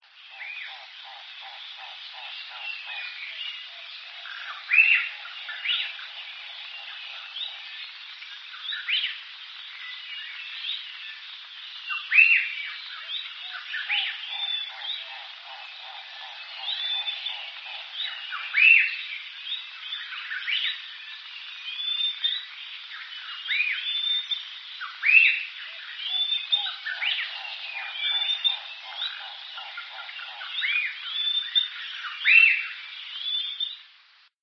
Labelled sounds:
Yellow-throated Greenbul (Arizelocichla chlorigula)
- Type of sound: song
- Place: Ndundulu, Udzungwa Mts, Iringa Region, Tanzania
- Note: Song is typical